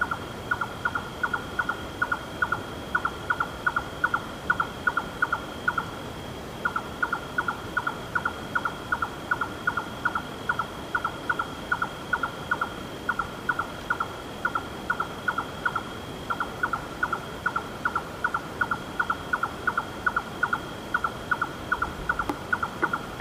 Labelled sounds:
Red-necked Nightjar (Caprimulgus ruficollis)
- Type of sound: song